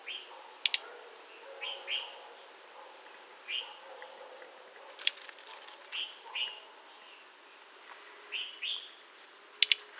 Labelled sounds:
Mugimaki Flycatcher (Ficedula mugimaki)
- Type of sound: call
- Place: Pak Sha O, Sai Kung District, New Territories, Hong Kong, China
- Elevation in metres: 70
- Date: 2021-01-01 12:30